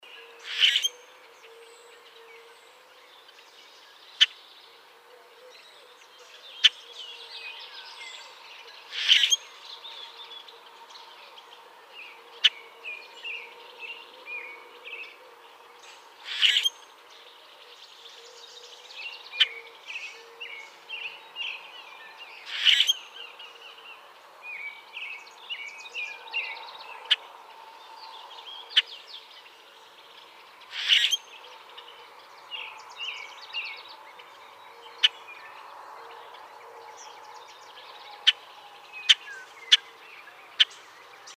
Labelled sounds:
Common Grackle (Quiscalus quiscula)
- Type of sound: call, song
- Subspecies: versicolor
- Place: Crow Valley Campground, Pawnee Grasslands, CO, United States
- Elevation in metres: 1500
- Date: 2014-06-04 05:24
- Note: singing from the top of a tall, bare tree